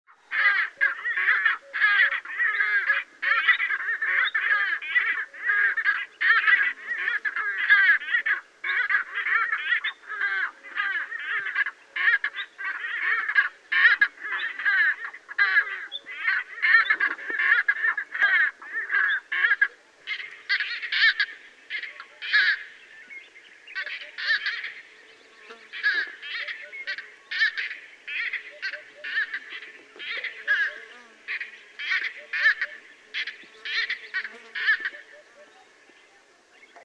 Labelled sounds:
White-bellied Bustard (Eupodotis senegalensis)
- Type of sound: song
- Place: Minyanya plain woodland edge, North-western province, Zambia
- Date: 2019-09-26 06:30